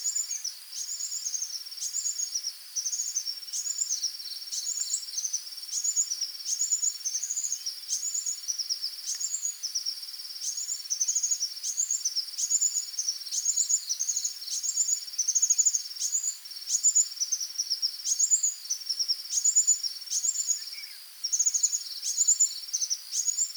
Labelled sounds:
Black-throated Sunbird (Aethopyga saturata)